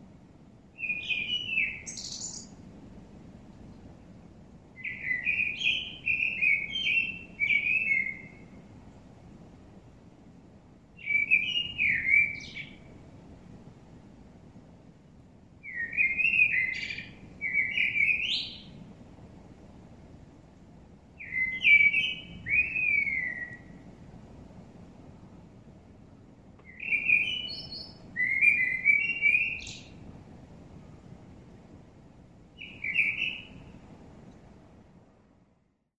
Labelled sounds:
Common Blackbird (Turdus merula)
- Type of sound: song